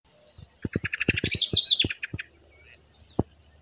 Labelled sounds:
Common Blackbird (Turdus merula)
- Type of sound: alarm call
- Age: adult
- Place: Stormarn (near Zarpen), Schleswig-Holstein, Germany
- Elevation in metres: 20
- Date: 2023-05-29 10:00